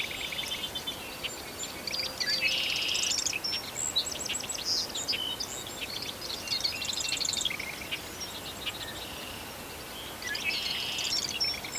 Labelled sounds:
Marsh Wren (Cistothorus palustris)
- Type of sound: song